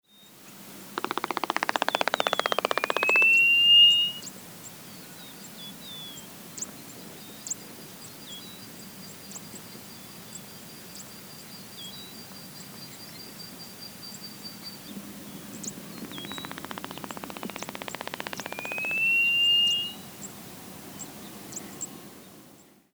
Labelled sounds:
Eastern Clapper Lark (Mirafra fasciolata)
- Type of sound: song
- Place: Vlaklaagte Grasslands, Bronkhorstspruit, Gauteng, South Africa
- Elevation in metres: 1400
- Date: 2016-12-31 06:00